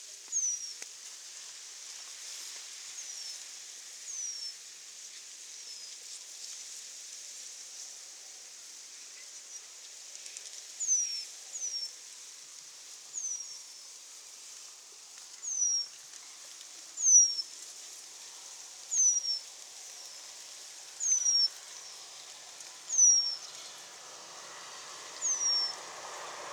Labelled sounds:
Eurasian Penduline Tit (Remiz pendulinus)
- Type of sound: call
- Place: D779, Étang de Charnier, Étang de Crey, Camargue, France
- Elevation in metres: 0
- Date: 2022-02-12 15:00